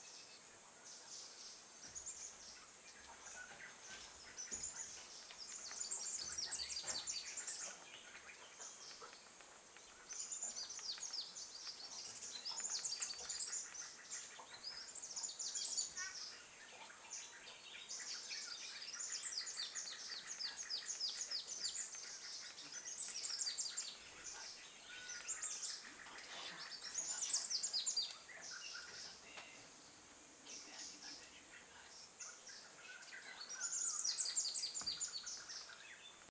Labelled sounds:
Olive-bellied Sunbird (Cinnyris chloropygius)